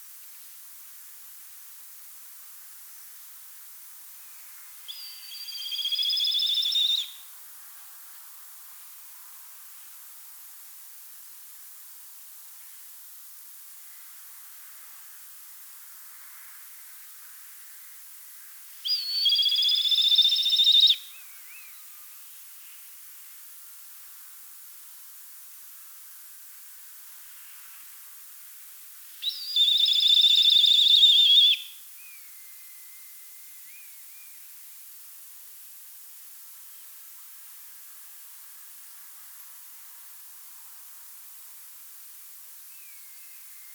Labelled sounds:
Black Kite (Milvus migrans)